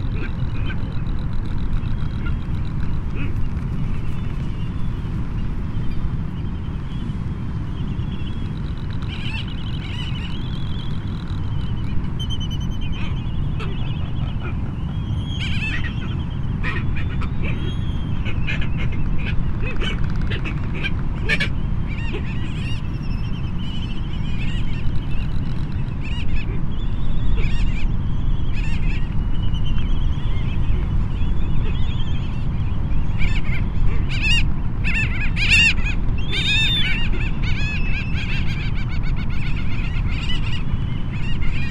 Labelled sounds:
Red-tailed Tropicbird (Phaethon rubricauda)
- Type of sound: call